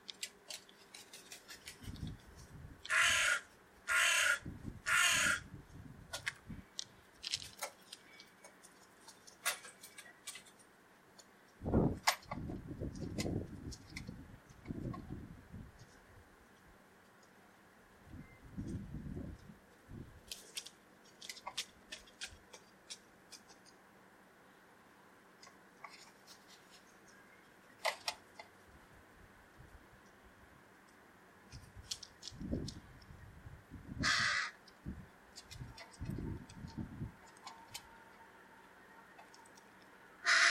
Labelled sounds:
Hooded Crow (Corvus cornix)
- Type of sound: begging call, call
- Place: Berlin-Kreuzberg, Germany
- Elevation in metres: 40
- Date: 2022-08-01 08:39